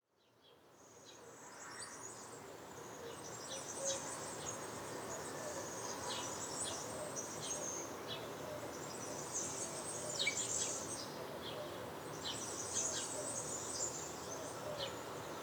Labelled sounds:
European Serin (Serinus serinus)
- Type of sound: song
- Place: Urbanização Mato Santo Espírito, Tavira, Faro, Portugal
- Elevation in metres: 30
- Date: 2021-02-16 07:10